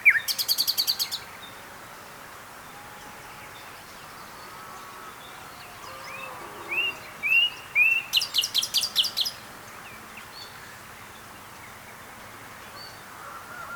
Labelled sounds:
Common Nightingale (Luscinia megarhynchos)